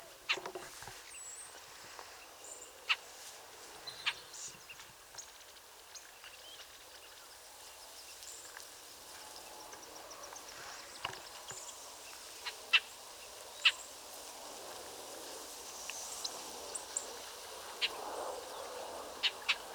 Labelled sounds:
Scott's Oriole (Icterus parisorum)
- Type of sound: call
- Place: Guadalupe Hidalgo, San Lorenzo Cacaotepec, Oaxaca, Mexico
- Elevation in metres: 1600
- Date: 2022-01-04 08:30
- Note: wildtronics mono amplified Tascam Dr 05